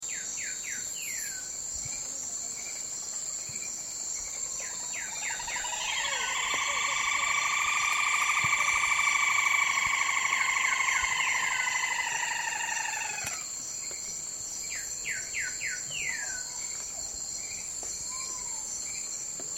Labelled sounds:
Black-banded Crake (Laterallus fasciatus)
- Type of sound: song
- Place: Musacarucha, Loreto, Peru
- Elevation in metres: 150
- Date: 2013-06-04